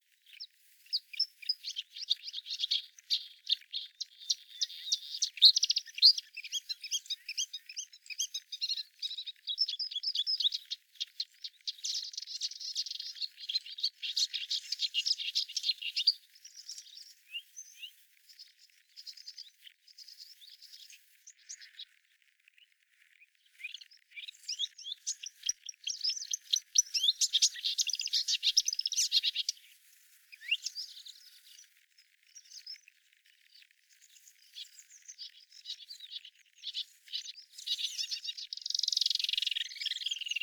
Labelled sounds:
Marsh Warbler (Acrocephalus palustris)
- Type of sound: song
- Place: Maarssen, Maarssen, Utrecht, Netherlands
- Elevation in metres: 0
- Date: 2014-05-18 14:31